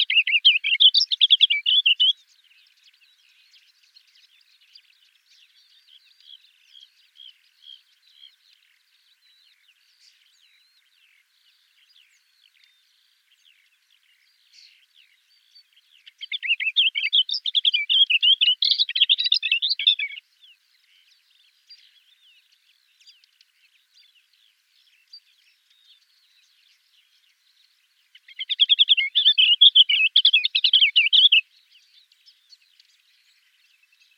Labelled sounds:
Booted Warbler (Iduna caligata)
- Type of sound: song